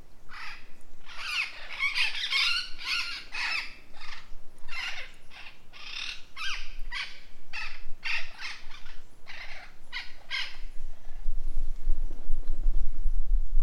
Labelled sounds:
Yellow-eared Parrot (Ognorhynchus icterotis)
- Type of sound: call